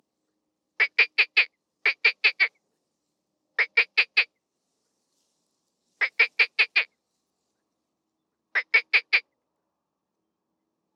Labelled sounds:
Balkan frog (Pelophylax kurtmuelleri)
- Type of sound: advertisement call
- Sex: male
- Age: adult
- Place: Daviaud - Les Ores - Van002, France
- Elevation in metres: 0
- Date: 2023-04-18 16:53